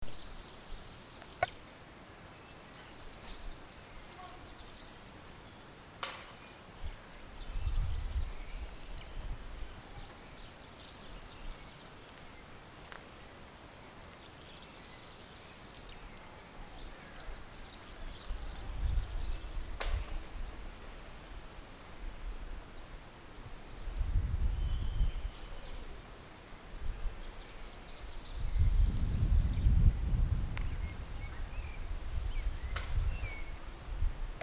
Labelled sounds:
Blue-and-white Swallow (Pygochelidon cyanoleuca)
- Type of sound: song
- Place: Cortijo de San José, Sabaneta, Antioquia, Colombia
- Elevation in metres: 1700
- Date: 2014-06-09 17:08